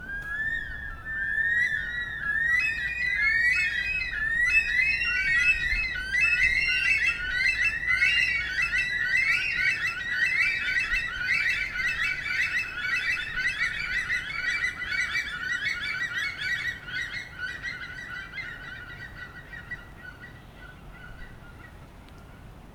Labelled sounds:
Bush Stone-curlew (Burhinus grallarius)
- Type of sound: call, song
- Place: Belgian Gardens, Townsville City, Queensland, Australia
- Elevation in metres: 10
- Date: 2019-12-06 01:30